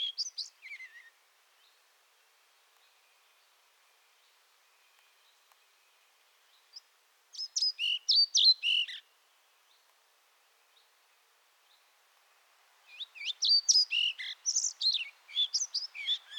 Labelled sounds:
European Pied Flycatcher (Ficedula hypoleuca)
- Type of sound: song